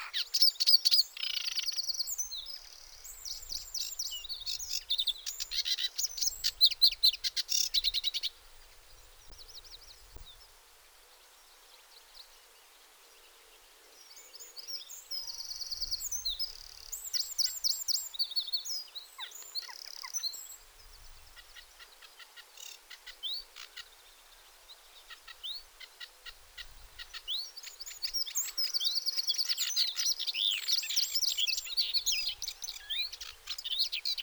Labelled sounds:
Sedge Warbler (Acrocephalus schoenobaenus)
- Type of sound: song